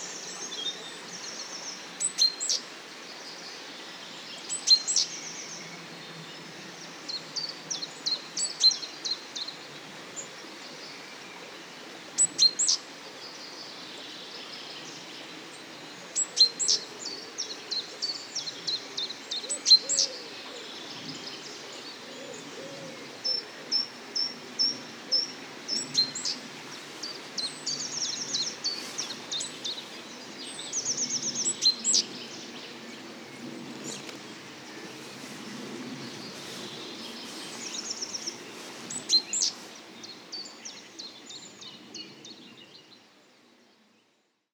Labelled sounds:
Great Tit (Parus major)
- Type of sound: song